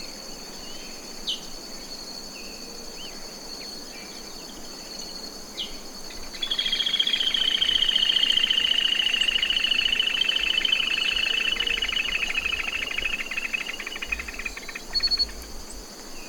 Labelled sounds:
Russet-crowned Crake (Rufirallus viridis)
- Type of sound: song
- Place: Pucapamba (near La Balza), Chinchipe, Zamora Chinchipe, Ecuador
- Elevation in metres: 950
- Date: 2021-11-20 09:00